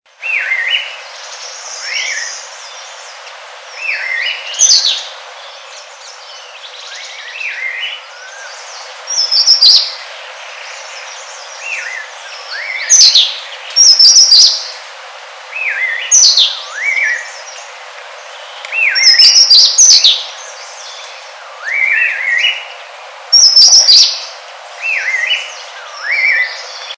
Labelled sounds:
Assam Laughingthrush (Trochalopteron chrysopterum)
- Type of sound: song
- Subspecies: erythrolaemum
- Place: Mindat, Chin State, Myanmar
- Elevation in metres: 2135
- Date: 2018-04-03 15:00